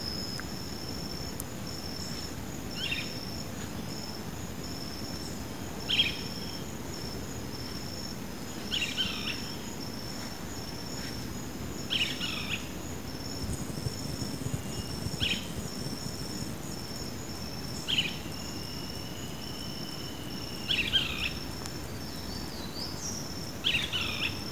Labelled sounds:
Boat-billed Flycatcher (Megarynchus pitangua)
- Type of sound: song
- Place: Selva Iriapu, Puerto Iguazu, Misiones, Argentina
- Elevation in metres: 220
- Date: 2019-05-06 09:00
- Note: the recording was made with a cell phone in the Selva de Iryapu, Puerto Iguazu. It is the original recording